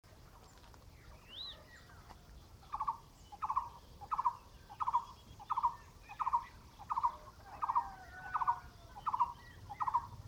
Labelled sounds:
Blue-throated Barbet (Psilopogon asiaticus)
- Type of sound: call, song
- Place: Shanti Stupa, Pokhara, Nepal
- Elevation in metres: 1200
- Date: 2017-04-09 06:19